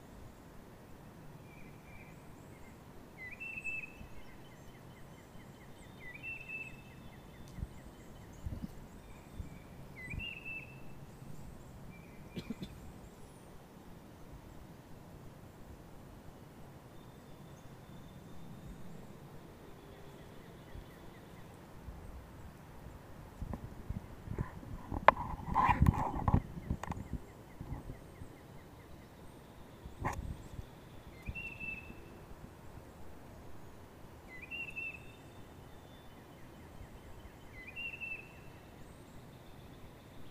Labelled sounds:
Tufted Titmouse (Baeolophus bicolor)